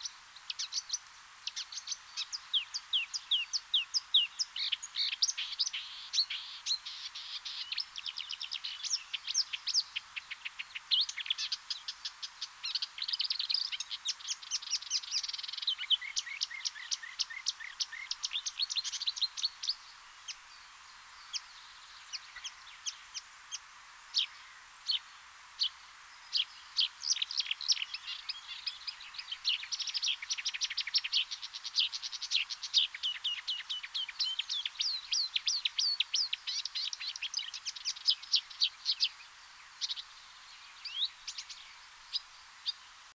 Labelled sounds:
Marsh Warbler (Acrocephalus palustris)
- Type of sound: song